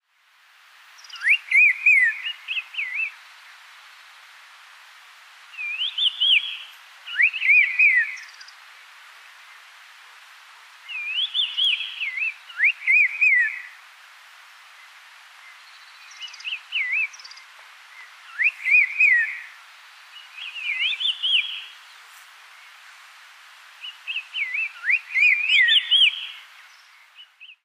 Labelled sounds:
Elliot's Laughingthrush (Trochalopteron elliotii)
- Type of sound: song
- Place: Kanda Shan Pass, Qinghai, China
- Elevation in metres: 4300
- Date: 2013-06-19 09:30